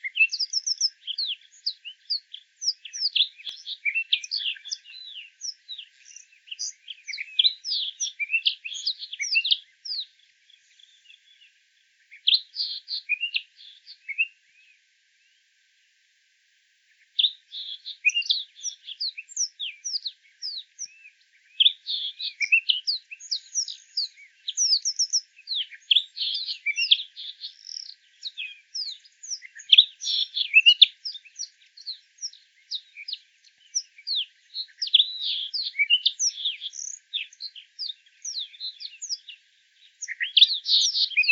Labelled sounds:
Common Whitethroat (Curruca communis)
- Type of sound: song
- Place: Klerksdorp, Southern DC, North West, South Africa
- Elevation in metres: 1500
- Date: 2018-11-17 06:00
- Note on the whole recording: This I think is also Common Whitethroat but with harsh contact or alarm call?